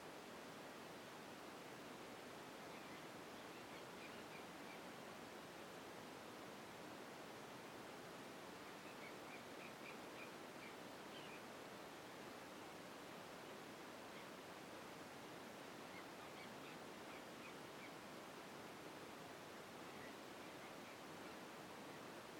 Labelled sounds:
Sandwich Tern (Thalasseus sandvicensis)
- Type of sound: nocturnal flight call